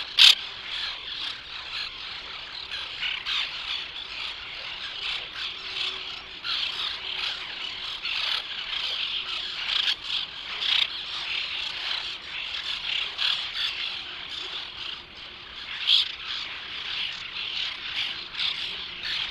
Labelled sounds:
White-winged Tern (Chlidonias leucopterus)
- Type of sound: call